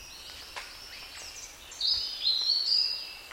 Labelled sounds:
Citrine Canary-flycatcher (Culicicapa helianthea)
- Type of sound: song
- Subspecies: helianthea
- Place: Lore Lindu National Park, Sulawesi, Indonesia
- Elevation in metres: 1900
- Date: 2013-09-28 08:30